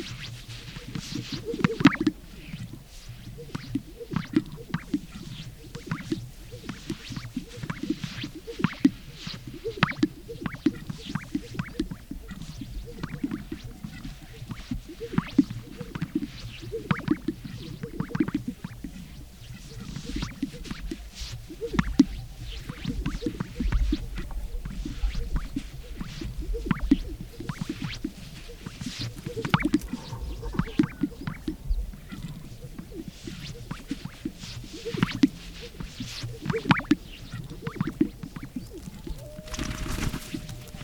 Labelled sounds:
Sage Grouse (Centrocercus urophasianus)
- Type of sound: song